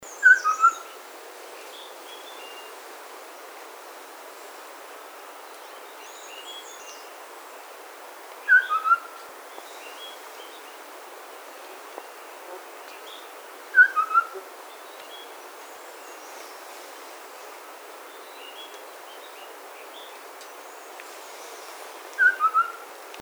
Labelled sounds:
Streak-breasted Scimitar Babbler (Pomatorhinus ruficollis)
- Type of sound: song
- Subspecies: stridulus
- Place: Emei Feng, Fujian, China
- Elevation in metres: 1000
- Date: 2014-05-14 06:20